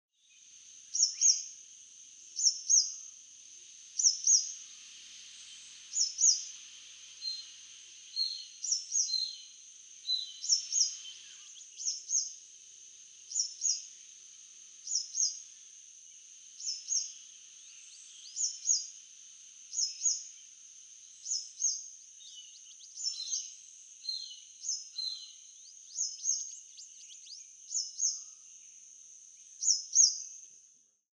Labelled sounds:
Purple-rumped Sunbird (Leptocoma zeylonica)